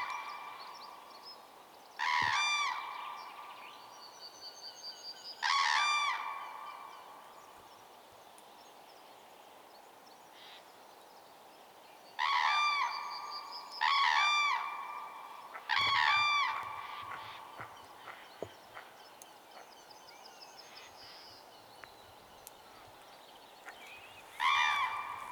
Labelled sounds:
Common Crane (Grus grus)